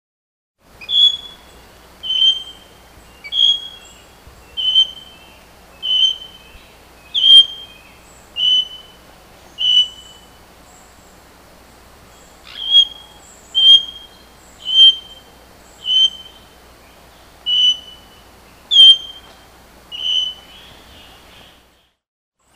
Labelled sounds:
Papuan King Parrot (Alisterus chloropterus)
- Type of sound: song
- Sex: female, male
- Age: adult
- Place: Tari village, Southern Highlands, Papua New Guinea
- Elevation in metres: 1700
- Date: 1993-10-08 10:00